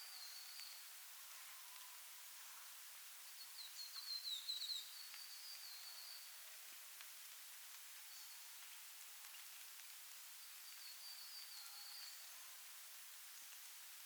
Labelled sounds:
Scarlet Robin (Petroica boodang)